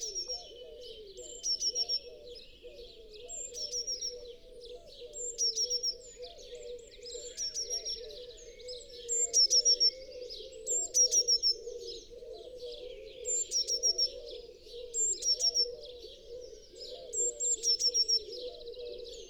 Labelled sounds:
Eurasian Blue Tit (Cyanistes caeruleus)
- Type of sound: call